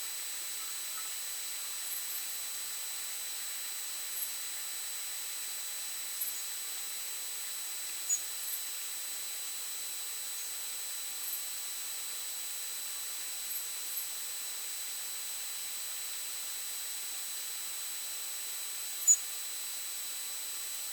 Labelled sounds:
European Robin (Erithacus rubecula)
- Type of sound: nocturnal flight call, wing beats
- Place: Hov, Uppsala, Uppsala län, Sweden
- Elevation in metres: 30
- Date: 2021-09-10 01:56